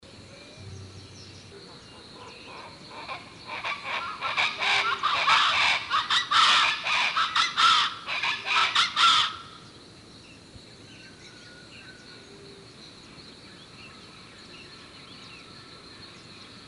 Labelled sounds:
Rufous-headed Chachalaca (Ortalis erythroptera)
- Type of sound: song
- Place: Loja: Celica mts: Celica-Alamor road, Ecuador
- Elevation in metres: 1625
- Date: 1991-02-08 7:10